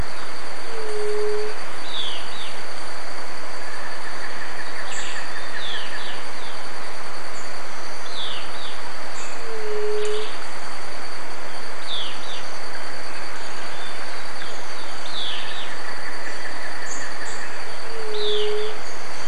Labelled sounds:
Grey-fronted Dove (Leptotila rufaxilla)
- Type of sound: song
- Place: Sitio Tomio, Salete, Santa Catarina State, Brazil
- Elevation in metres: 460
- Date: 2012-01-15 08:00